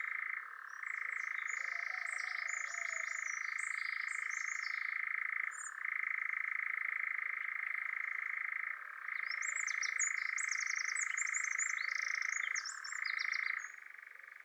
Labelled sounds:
European Nightjar (Caprimulgus europaeus)
- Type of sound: song